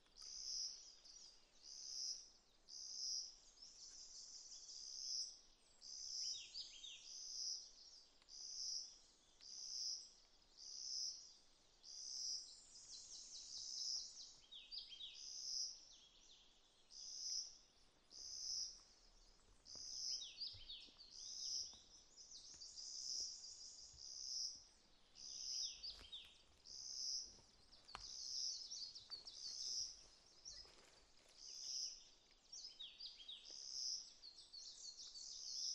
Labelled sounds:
Baikal Bush Warbler (Locustella davidi)
- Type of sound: song